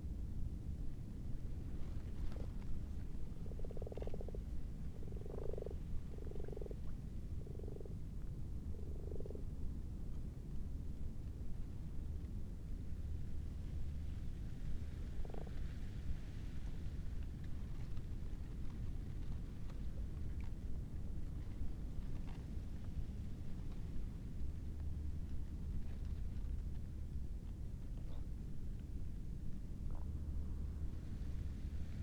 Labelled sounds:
Common Frog (Rana temporaria)
- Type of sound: advertisement call